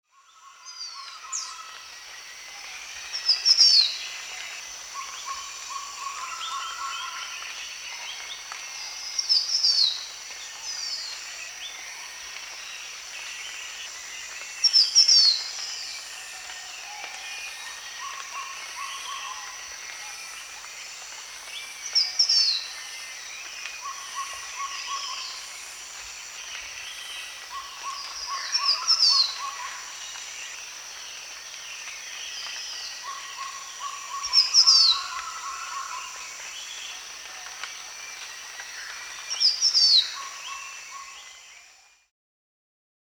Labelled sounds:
Green Iora (Aegithina viridissima)
- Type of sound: song
- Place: Danum Valley, Sabah, Borneo, Malaysia
- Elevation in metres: 240